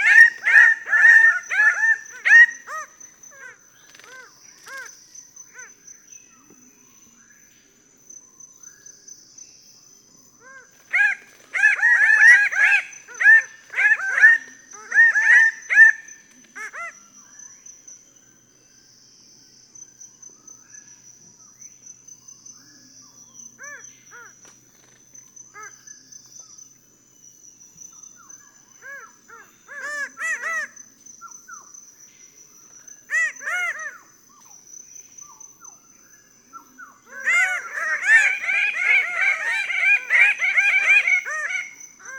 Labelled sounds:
Red Bird-of-paradise (Paradisaea rubra)
- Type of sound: song